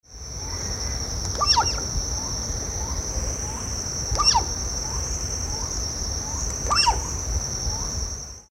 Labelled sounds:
Plush-crested Jay (Cyanocorax chrysops)
- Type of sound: call
- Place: Jujuy: 1 km N PN Calilegua: Bananal, Argentina
- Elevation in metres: 600
- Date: 2000-02-21 17:30